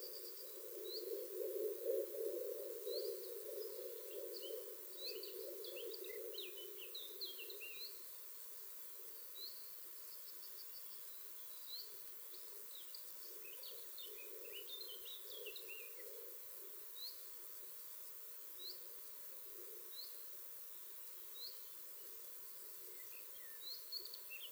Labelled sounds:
Common Chiffchaff (Phylloscopus collybita)